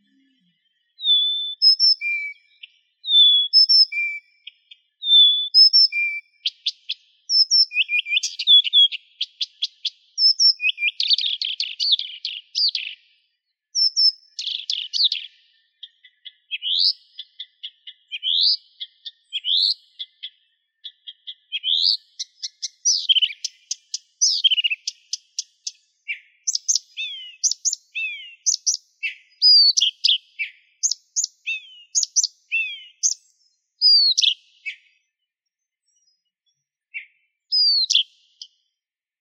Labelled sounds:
Blyth's Reed Warbler (Acrocephalus dumetorum)
- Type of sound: song